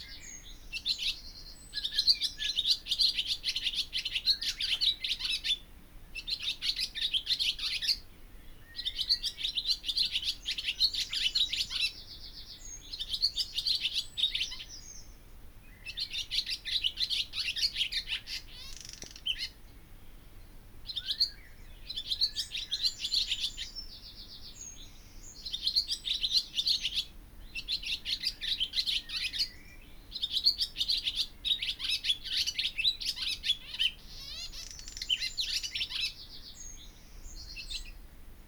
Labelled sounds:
Barn Swallow (Hirundo rustica)
- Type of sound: song